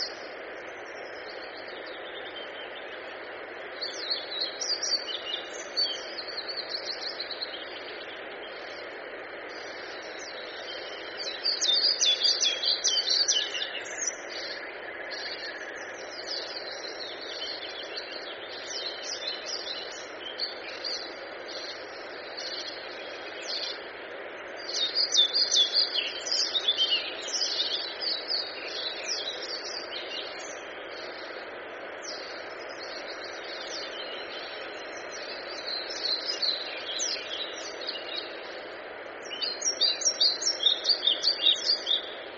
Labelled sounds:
European Pied Flycatcher (Ficedula hypoleuca)
- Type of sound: song